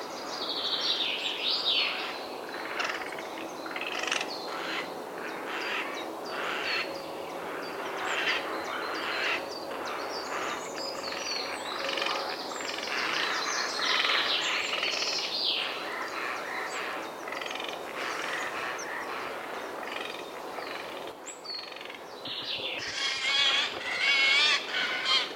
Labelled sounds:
Eurasian Jay (Garrulus glandarius)